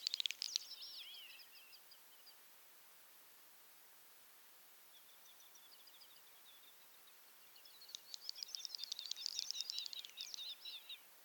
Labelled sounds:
Great Snipe (Gallinago media)
- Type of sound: song